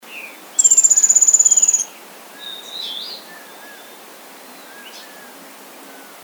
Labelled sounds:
Spotted Piculet (Picumnus pygmaeus)
- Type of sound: song
- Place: 5km south of Palmeiras, BA, Brazil
- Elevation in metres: 860
- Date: 2007-09-19 06:19